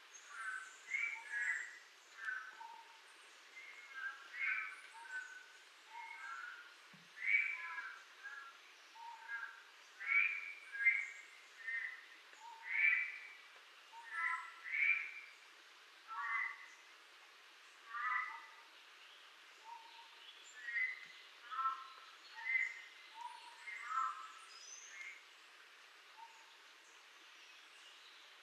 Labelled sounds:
Blue-throated Motmot (Aspatha gularis)
- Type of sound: call